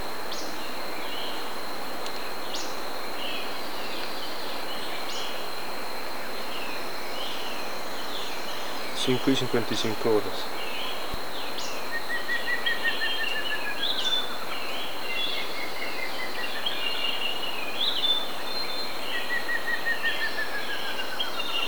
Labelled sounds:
Plain Antvireo (Dysithamnus mentalis)
- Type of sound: song